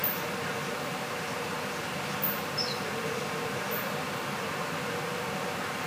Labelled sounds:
Ortolan Bunting (Emberiza hortulana)
- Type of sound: nocturnal flight call
- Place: Montpellier, Hérault, Occitanie, France
- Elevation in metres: 40
- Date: 2022-09-02 01:02